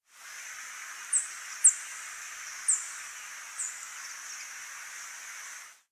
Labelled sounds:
Rainbow Starfrontlet (Coeligena iris)
- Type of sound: call
- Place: Celendin, Cajamarca, Peru
- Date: 2008-01-08 14:00
- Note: ID certainty 100%. (Archiv. tape 527 side A track 184 seq. A)